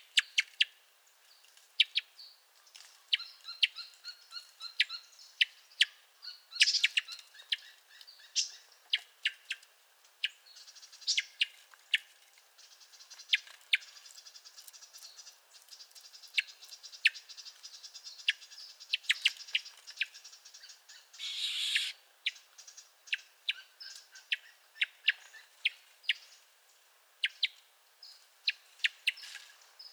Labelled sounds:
Hermit Thrush (Catharus guttatus)
- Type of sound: call